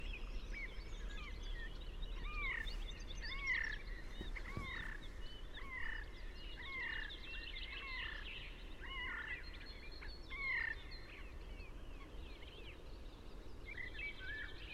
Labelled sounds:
Horned Grebe (Podiceps auritus)
- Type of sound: call
- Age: adult
- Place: Solberget, Sonebo, Kinda Municipality, Östergötlands län, Sweden
- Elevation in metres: 140
- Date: 2023-05-04 19:00